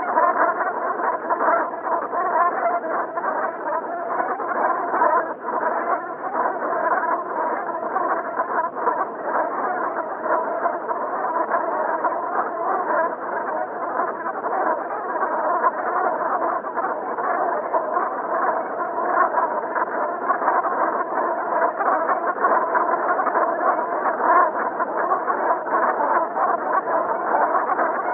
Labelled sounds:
Brant Goose (Branta bernicla)